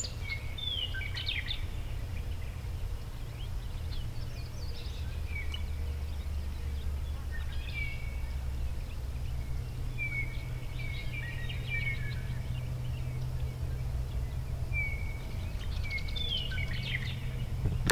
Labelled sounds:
Brown-headed Cowbird (Molothrus ater)